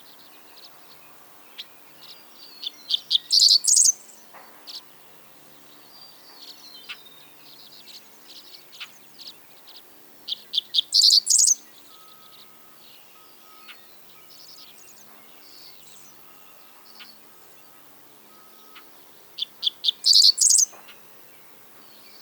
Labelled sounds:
Dickcissel (Spiza americana)
- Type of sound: song